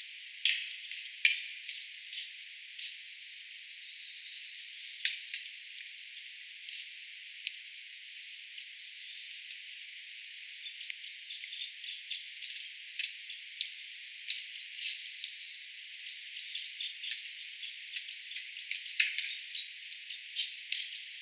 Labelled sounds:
Red Crossbill (Loxia curvirostra)
- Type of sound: song